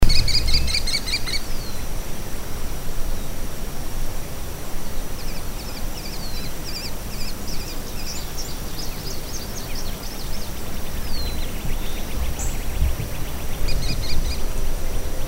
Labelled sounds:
American Kestrel (Falco sparverius)
- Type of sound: begging call, call
- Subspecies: sparverius
- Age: juvenile
- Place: Seven Islands Wildlife Refuge, Knoxville, Tennessee, United States
- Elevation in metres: 75
- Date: 2009-06-12
- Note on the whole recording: Four fledged chicks on power lines with two adults circling. Several excerpts pasted together of the adults calling and the chicks begging